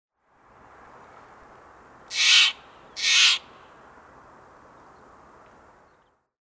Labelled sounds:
Steller's Jay (Cyanocitta stelleri)
- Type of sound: call
- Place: Rio de Flag, Logan's Crossing, Flagstaff, Coconino County, Arizona, United States
- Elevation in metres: 2000
- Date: 2018-01-14 08:42